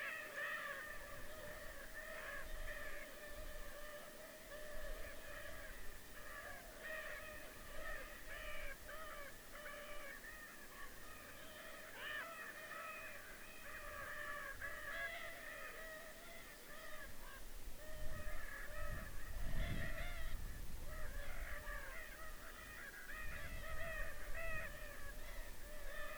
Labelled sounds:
Lear's Macaw (Anodorhynchus leari)
- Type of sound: call